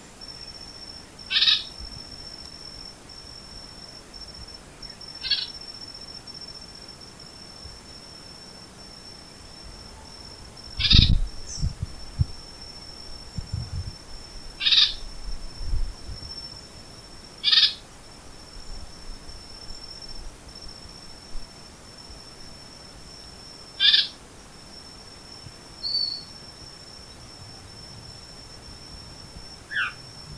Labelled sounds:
Veery (Catharus fuscescens)
- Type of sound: call
- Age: adult
- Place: Santa Rita do Novo Destino, Goiás, Chácara Jayrson, Brazil
- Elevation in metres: 500
- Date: 2021-02-02 7:24